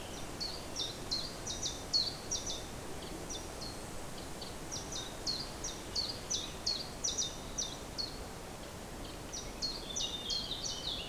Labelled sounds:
Common Chiffchaff (Phylloscopus collybita)
- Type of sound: song
- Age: adult
- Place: Vácduka, Vác District, Pest County, Hungary
- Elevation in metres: 130
- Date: 2014-06-21 06:00
- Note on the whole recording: Not modified. Deciduous woodland. No exact coordinates. Within some verses, the second note ("chaff") is doubled